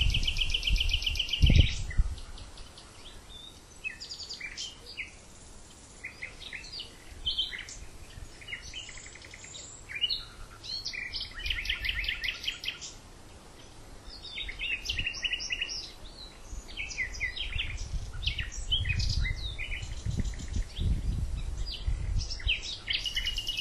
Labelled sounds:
Common Nightingale (Luscinia megarhynchos)
- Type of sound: song